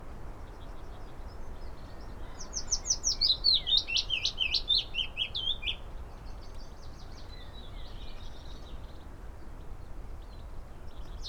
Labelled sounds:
Willow Warbler (Phylloscopus trochilus)
- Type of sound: song
- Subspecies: trochilus
- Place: Ryedale District, (near West Lutton), North Yorkshire, England, United Kingdom
- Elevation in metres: 100
- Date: 2020-04-20 06:14